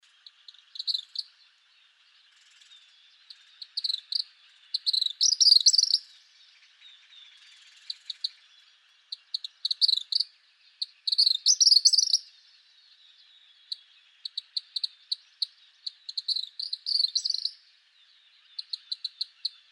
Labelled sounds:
Tropical Kingbird (Tyrannus melancholicus)
- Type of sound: dawn song
- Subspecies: satrapa
- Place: Estero El Soldado, San Carlos, Guaymas, Sonora, Mexico
- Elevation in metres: 5
- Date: 2018-05-08 05:18
- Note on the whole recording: featuring bird no 1, the primary bird in the 1st recording at 5:09 a.m. (this recording better); 3rd of three recordings (first XC446380, 2nd XC446381)